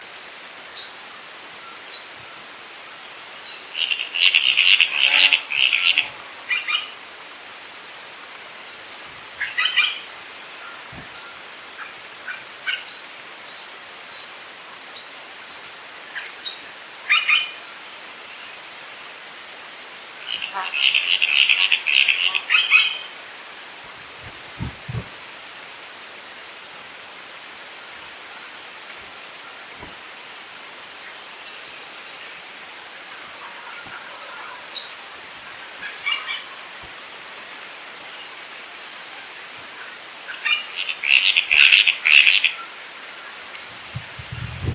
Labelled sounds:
Black-tailed Tityra (Tityra cayana)
- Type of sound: song
- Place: Roura, Beauséjour, French Guiana
- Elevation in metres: 110
- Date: 2018-06-09 17:30